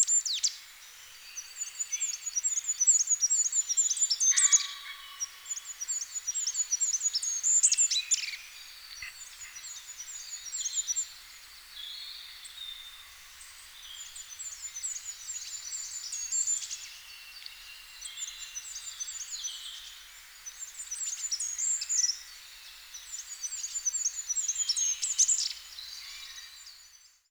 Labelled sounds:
Goldcrest (Regulus regulus)
- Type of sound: song